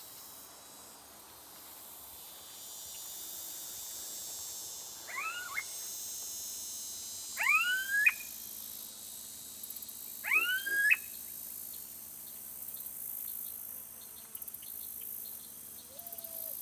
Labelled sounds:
Smooth-billed Ani (Crotophaga ani)